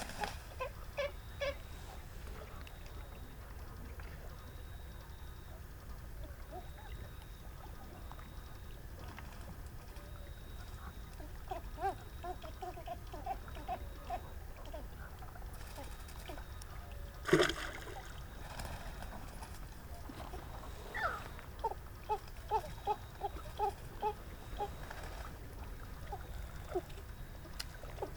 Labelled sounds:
Black-faced Cormorant (Phalacrocorax fuscescens)
- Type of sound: call